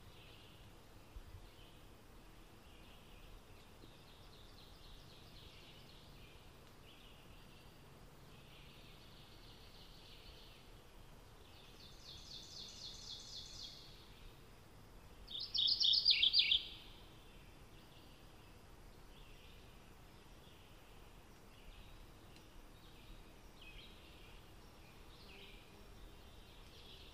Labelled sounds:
Mourning Warbler (Geothlypis philadelphia)
- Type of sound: song